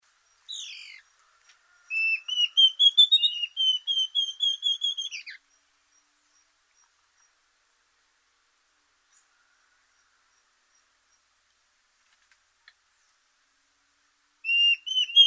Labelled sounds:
Northern Chestnut-tailed Antbird (Sciaphylax castanea)
- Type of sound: song
- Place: Aguas Verdes, Peru
- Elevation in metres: 1100
- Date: 2011-01-01